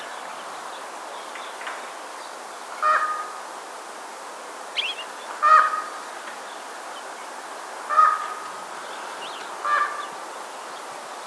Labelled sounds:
Purple Finch (Haemorhous purpureus)
- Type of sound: call, pik call, vireo like call
- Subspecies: californicus
- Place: Bishop, Inyo County, California, United States
- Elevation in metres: 1300
- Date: 2014-11-27 08:00